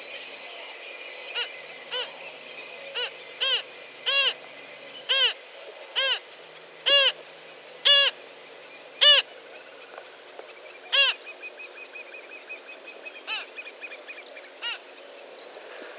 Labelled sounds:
Black Skimmer (Rynchops niger)
- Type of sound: call
- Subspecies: niger
- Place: Paredones, Ahome, Sinaloa, Mexico
- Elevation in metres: 0
- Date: 2020-07-06 07:00